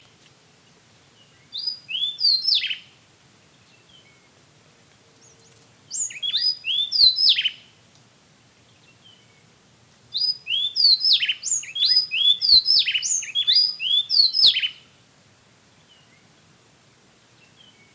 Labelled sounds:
Happy Wren (Pheugopedius felix)
- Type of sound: song
- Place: Playa de Oro Road, Colima 0 -, Mexico
- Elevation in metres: 160
- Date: 2002-03-28 11:00